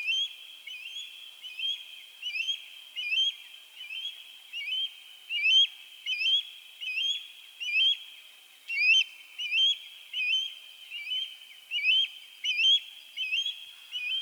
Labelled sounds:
Western Osprey (Pandion haliaetus)
- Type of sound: display flight